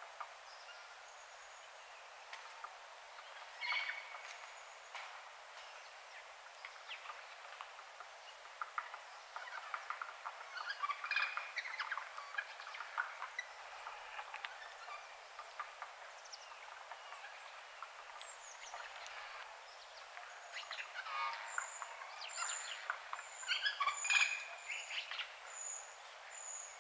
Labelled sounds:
Eurasian Jay (Garrulus glandarius)